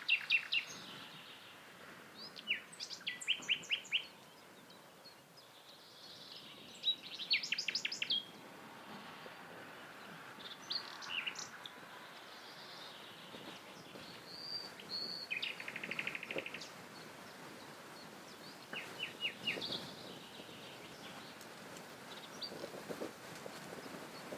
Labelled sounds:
Common Nightingale (Luscinia megarhynchos)
- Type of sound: song